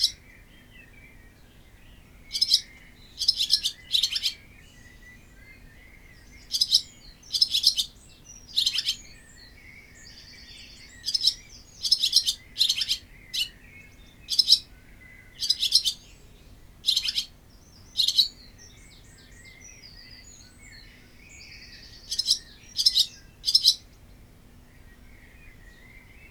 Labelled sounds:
Barn Swallow (Hirundo rustica)
- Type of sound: song